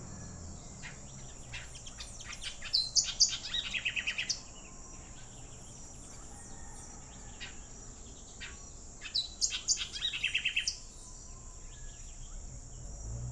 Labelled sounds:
House Wren (Troglodytes aedon)
- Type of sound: song
- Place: Portobelo, Provincia de Colón, Panama
- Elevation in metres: 90
- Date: 2017-09-23 09:00
- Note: Anyone recognise? is it the Wren?